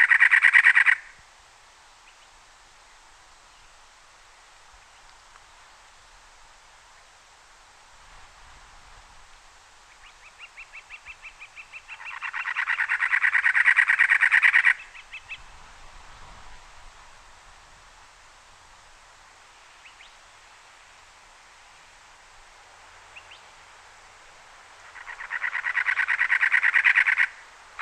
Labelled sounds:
Cactus Wren (Campylorhynchus brunneicapillus)
- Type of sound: song